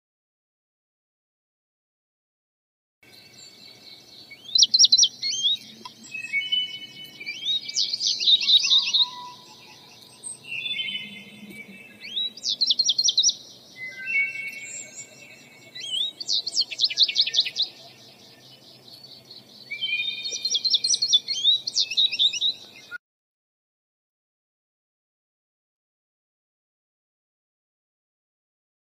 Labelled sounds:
American Goldfinch (Spinus tristis)
- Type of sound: song
- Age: adult
- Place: Town of Busti (near Jamestown), Chautauqua County, New York, United States
- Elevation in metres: 480
- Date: 2020-05-08 06:00
- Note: Normalized to -3db. High Pass filter at 250hz & Noise Reduction. Background Species: Wood Thrush, Common Yellowthroat